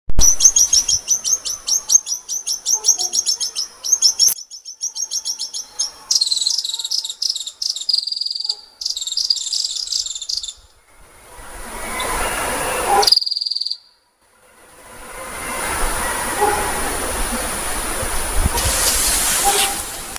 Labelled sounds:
Thorn-tailed Rayadito (Aphrastura spinicauda)
- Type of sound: song
- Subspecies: spinicauda
- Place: Isla Negra, V región, Chile
- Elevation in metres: 80
- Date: 2007-09-01 18:30